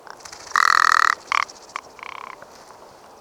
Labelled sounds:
Rock Ptarmigan (Lagopus muta)
- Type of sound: flight call
- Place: Western Region, Iceland
- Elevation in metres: 20
- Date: 2018-07-14 05:00
- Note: Chasing a Northern Raven